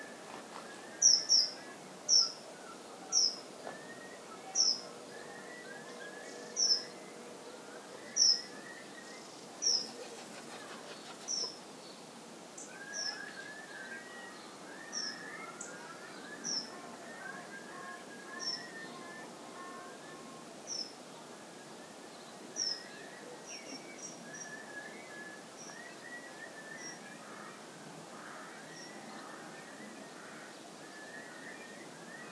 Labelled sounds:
Dunnock (Prunella modularis)
- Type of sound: call, song
- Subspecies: occidentalis
- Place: Knott End-on-Sea, Fylde, Lancashire, England, United Kingdom
- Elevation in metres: 0
- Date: 2017-11-15 07:41